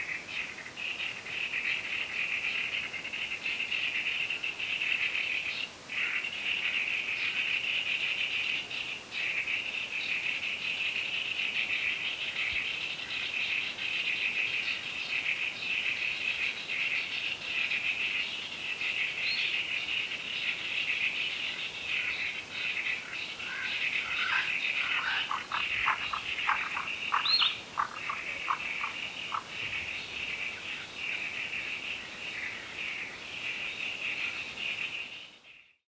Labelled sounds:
Terrestrial Brownbul (Phyllastrephus terrestris)
- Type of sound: call